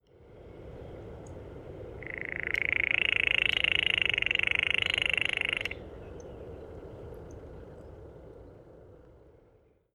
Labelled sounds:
Baillon's Crake (Zapornia pusilla)
- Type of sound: call, song
- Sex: male
- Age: adult
- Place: La Garde, Var, Provence-Alpes-Côte d'Azur, France
- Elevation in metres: 20
- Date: 2021-04-20 07:05